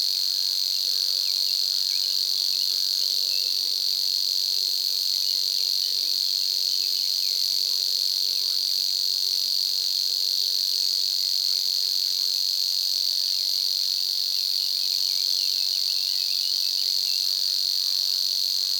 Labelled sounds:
Savi's Warbler (Locustella luscinioides)